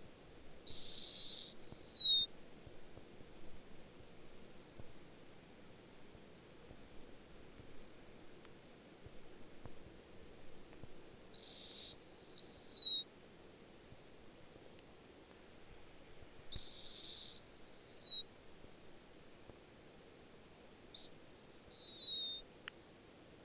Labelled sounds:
Snowy Owl (Bubo scandiacus)